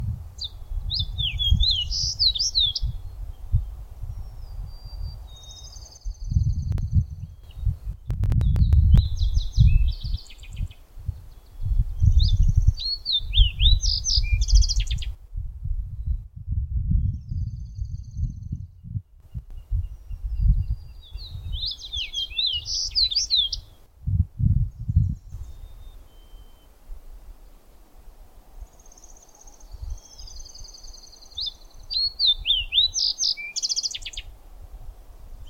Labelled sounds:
Sooty Fox Sparrow (Passerella unalaschcensis)
- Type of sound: song
- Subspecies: sinuosa
- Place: above Archangel Trailhead, Matanuska-Susitna, Alaska, United States
- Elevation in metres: 900
- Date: 2017-05-28 10:00
- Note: sinuosa 6 for the day